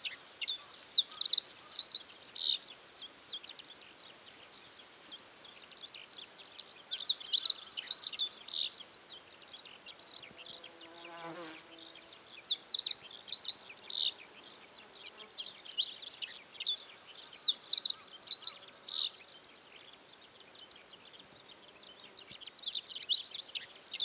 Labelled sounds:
Meadow Bunting (Emberiza cioides)
- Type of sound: song
- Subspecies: ciopsis
- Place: Erimo-chō, Hokkaidō, Japan
- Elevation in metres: 30
- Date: 2015-07-05 12:30